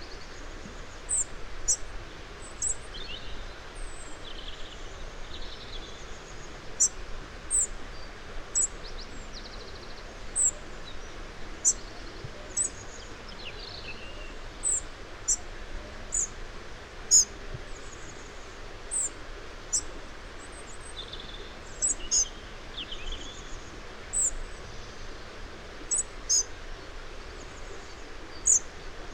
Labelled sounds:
Spotted Flycatcher (Muscicapa striata)
- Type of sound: song